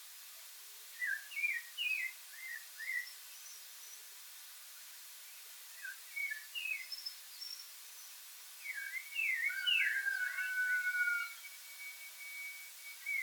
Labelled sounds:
Pale-breasted Thrush (Turdus leucomelas)
- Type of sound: song